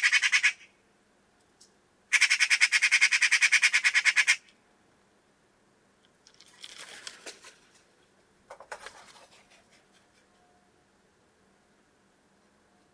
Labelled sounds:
Hooded Crow (Corvus cornix)
- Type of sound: call